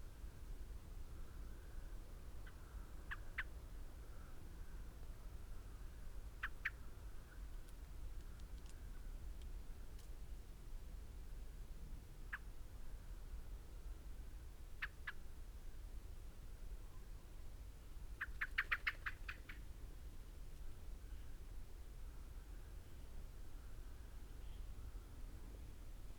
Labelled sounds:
Common Blackbird (Turdus merula)